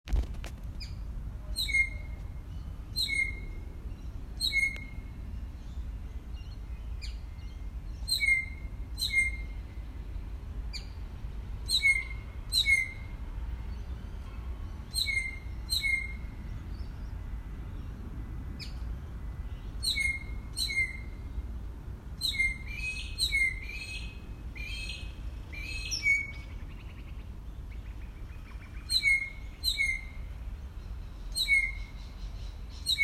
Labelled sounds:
Australasian Figbird (Sphecotheres vieilloti)
- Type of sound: call
- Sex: male
- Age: adult
- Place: Enoggera, Brisbane City, Queensland, Australia
- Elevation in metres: 30
- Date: 2022-08-30 09:00
- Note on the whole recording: EDIT: updated to Figbird I don't understand: it is the first time I see this bird, beautiful, small, red headed, and from my research on internet it looks exactly like a male red headed honeyeater (myzomela), however his calls don't match anything I have found on this website... plus, its habitat on the map is quite far from my Brisbane neighborhood... so, I think maybe my eyes deceived me and it was not the right species? in any case I put it as "unknown identity"